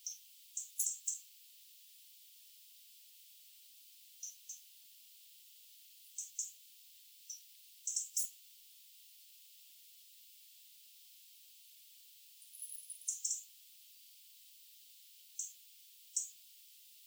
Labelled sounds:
European Robin (Erithacus rubecula)
- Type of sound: call